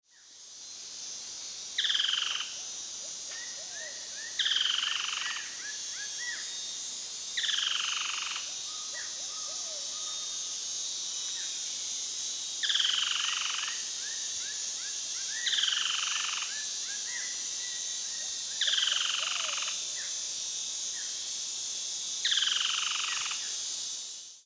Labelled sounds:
Olive-backed Foliage-gleaner (Automolus infuscatus)
- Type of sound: song
- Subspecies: cervicalis
- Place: French Guiana Reserve Naturelle de la Trinite, French Guiana
- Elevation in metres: 150
- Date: 2009-10-19